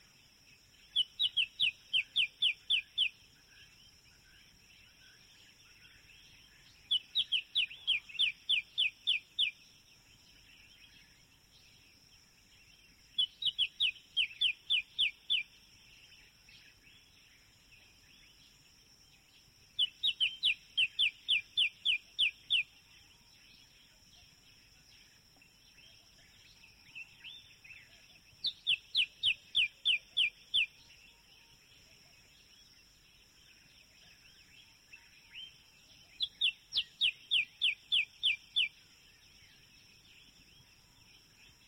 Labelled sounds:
Splendid Sunbird (Cinnyris coccinigastrus)
- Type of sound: song